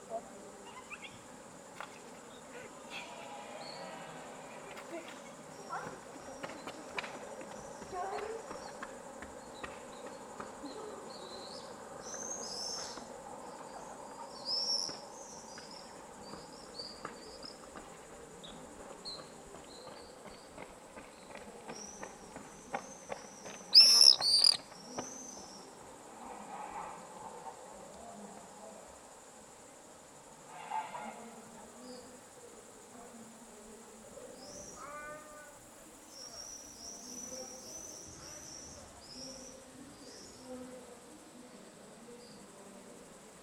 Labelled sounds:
Common Swift (Apus apus)
- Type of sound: call